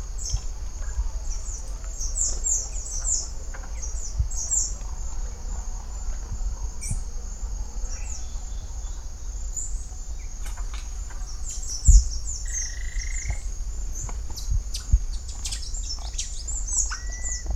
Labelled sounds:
Chestnut-vented Conebill (Conirostrum speciosum)